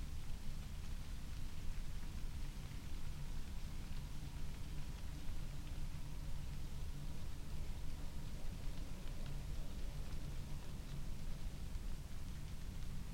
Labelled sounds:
Tawny Owl (Strix aluco)
- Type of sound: call